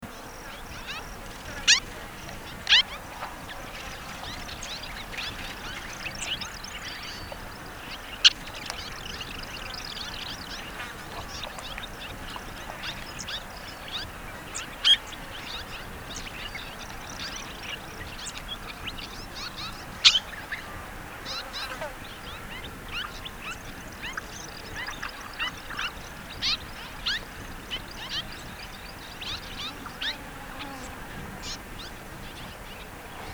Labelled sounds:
Orange Chat (Epthianura aurifrons)
- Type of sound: call
- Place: Sutherlands Lake, New South Wales, Australia
- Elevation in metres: 110
- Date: 2016-01-09 08:30
- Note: natural vocalization; calls from one of the same flock as in XC311779